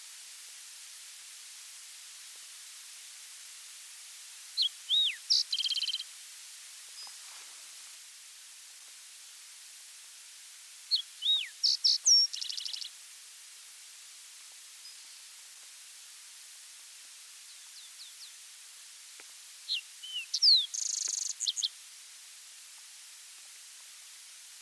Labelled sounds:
Green-tailed Towhee (Pipilo chlorurus)
- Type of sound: song